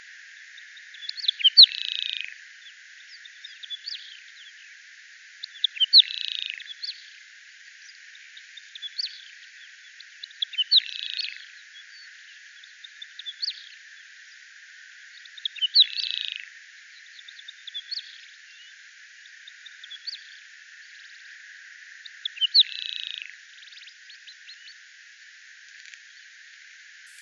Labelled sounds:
Barlow's Lark (Calendulauda barlowi)
- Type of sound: song
- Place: Port Nolloth, Namakwa, Northern Cape, South Africa
- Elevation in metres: 30
- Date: 2011-10-07 07:00